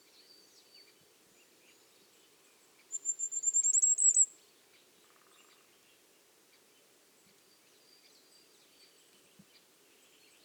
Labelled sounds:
Common Firecrest (Regulus ignicapilla)
- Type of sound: song